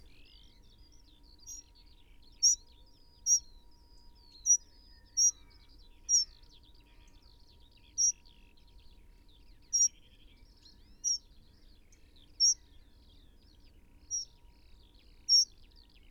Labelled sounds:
Dunnock (Prunella modularis)
- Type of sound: call
- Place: Ryedale District (near Weaverthorpe), North Yorkshire, England, United Kingdom
- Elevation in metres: 120
- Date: 2017-03-29 06:45